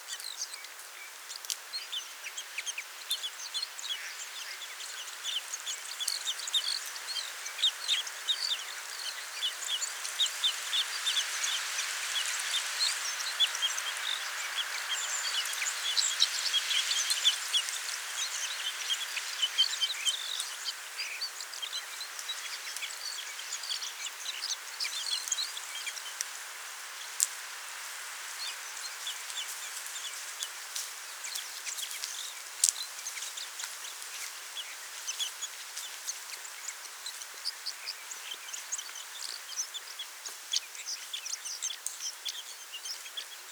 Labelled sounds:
Parrot Crossbill (Loxia pytyopsittacus)